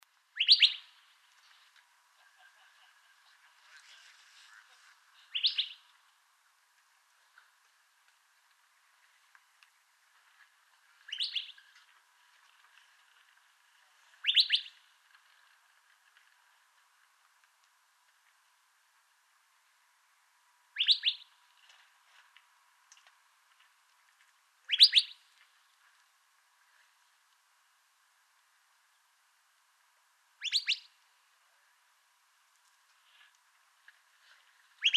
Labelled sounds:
Curve-billed Thrasher (Toxostoma curvirostre)
- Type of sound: call
- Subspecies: palmeri
- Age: adult
- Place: Twin Peaks Campground, Organ Pipe Cactus N.M., Pima County, Arizona, United States
- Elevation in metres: 400
- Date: 2019-02-26 17:14
- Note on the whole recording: some campground voices; the correct year is 2019, contra the file name